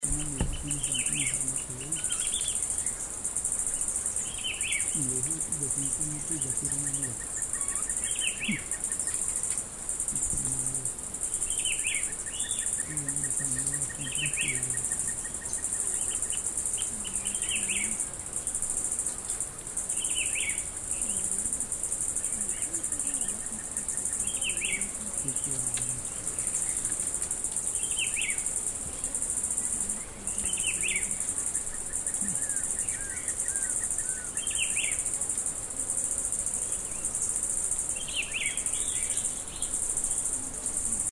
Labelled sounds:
Rufous-browed Peppershrike (Cyclarhis gujanensis)
- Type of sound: song
- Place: desierto de la Tatacoa_Huila, Colombia
- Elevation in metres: 700
- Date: 2011-05-25 08:00